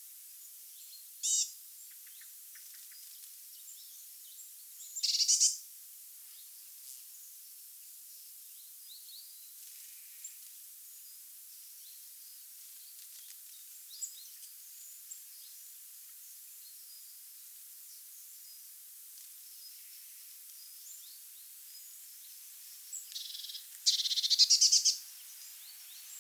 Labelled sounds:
Eurasian Blue Tit (Cyanistes caeruleus)